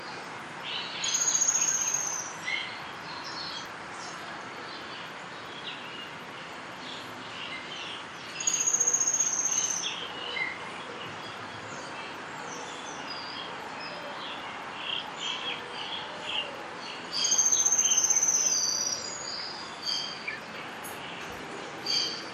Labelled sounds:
White-wedged Piculet (Picumnus albosquamatus)
- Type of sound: song
- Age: adult
- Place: Caldas Novas-Goiás: Pousada Jardim das Primaveras, Brazil
- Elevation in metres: 700
- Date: 2022-08-27 6:56